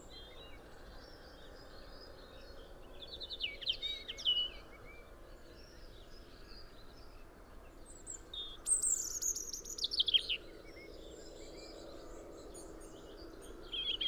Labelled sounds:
European Robin (Erithacus rubecula)
- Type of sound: song